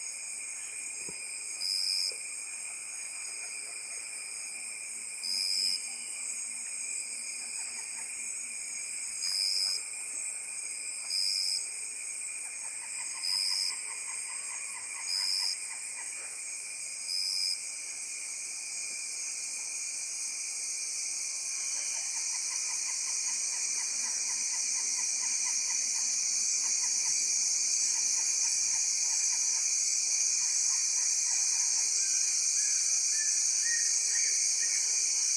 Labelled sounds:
Invisible Rail (Habroptila wallacii)
- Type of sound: alarm call